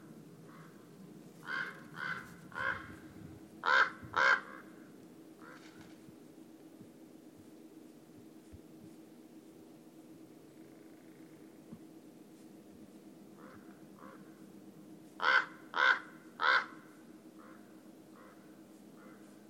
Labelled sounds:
Northern Raven (Corvus corax)
- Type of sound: call
- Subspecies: sinuatus
- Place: Bill Williams River NWR, Arizona, United States
- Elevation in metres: 150
- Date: 2014-02-13 09:00
- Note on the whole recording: Natural intervals. Two birds calling back and forth